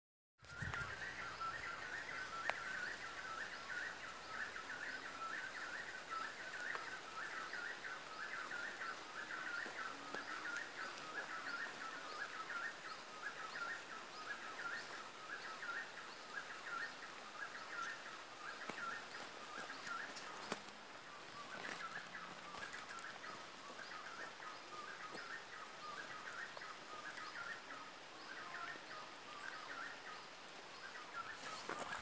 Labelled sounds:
Chestnut Wood Quail (Odontophorus hyperythrus)
- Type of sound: alarm call
- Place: Calima, Valle del Cauca, Colombia
- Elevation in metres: 1300
- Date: 2018-08-04 09:00